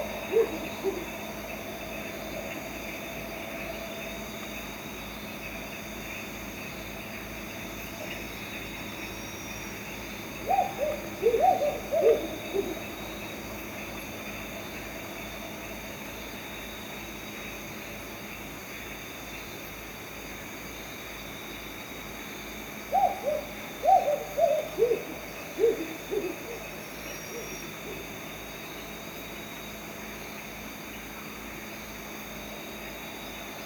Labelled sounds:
African Wood Owl (Strix woodfordii)